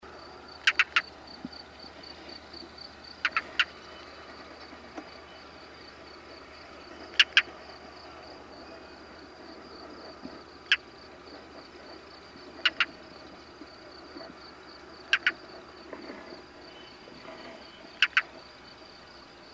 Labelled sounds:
European Roller (Coracias garrulus)
- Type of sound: call
- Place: Baix Cinca, (near Fraga), Huesca, Aragón, Spain
- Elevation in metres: 240
- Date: 2019-08-19 10:30